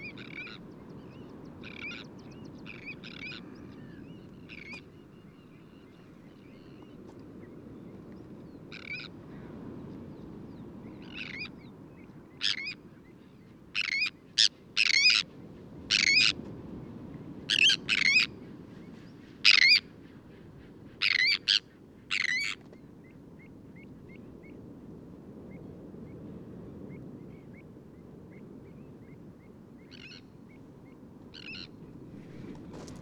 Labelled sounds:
Sandwich Tern (Thalasseus sandvicensis)